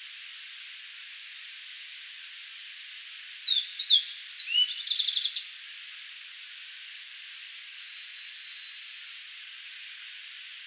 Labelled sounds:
Sooty Fox Sparrow (Passerella unalaschcensis)
- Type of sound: song